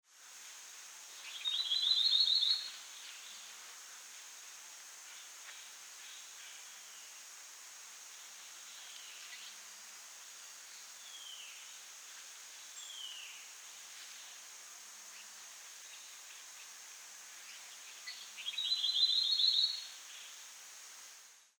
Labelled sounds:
Red-bellied Paradise Flycatcher (Terpsiphone rufiventer)
- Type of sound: song
- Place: Kirimia, Semuliki National Park, Bundibugyo, Western Region, Uganda
- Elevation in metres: 700
- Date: 2015-03-09 11:34